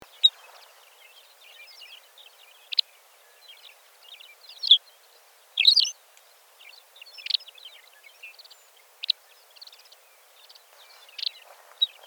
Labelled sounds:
Thick-billed Longspur (Rhynchophanes mccownii)
- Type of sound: call, song
- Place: Pawnee National Grassland, Colorado, United States
- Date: 2008-04-15 07:15
- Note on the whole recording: both piping and rattle calls in this cut, as well as short song phrases, all from a male perched a few inches off the ground. Note the especially long rattle call at 45s, more like the rattle calls of other longspur species